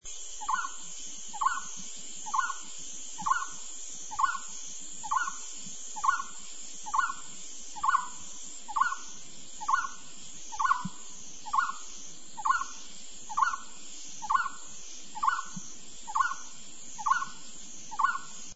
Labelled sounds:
Golden-throated Barbet (Psilopogon franklinii)
- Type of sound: song
- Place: Gunung Brinchang, Cameron Highlands, Pahang, Malaysia